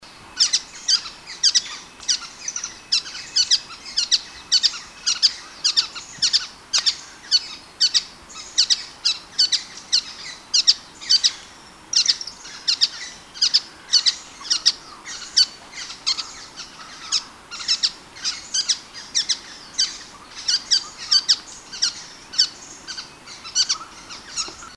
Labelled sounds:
Oustalet's Tyrannulet (Phylloscartes oustaleti)
- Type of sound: call
- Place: Parque Estadual Intervales. Barra Grande, Brazil
- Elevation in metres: 800
- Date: 2002-08-12 11:21
- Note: Edge of montane forest. Natural calls of one or two birds in the canopy of a stand of palms. Not seen. 75% certain of ID